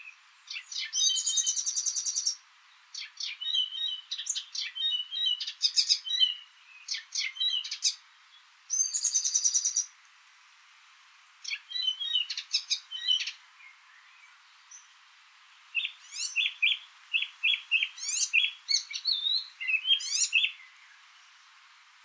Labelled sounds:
Icterine Warbler (Hippolais icterina)
- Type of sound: song